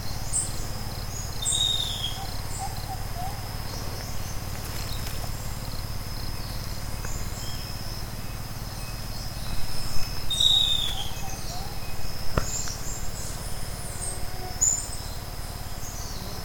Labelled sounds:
Scale-crested Pygmy Tyrant (Lophotriccus pileatus)
- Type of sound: song
- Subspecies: luteiventris
- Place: El Copal Reserve, Costa Rica
- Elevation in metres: 1000
- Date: 2020-03-12 10:00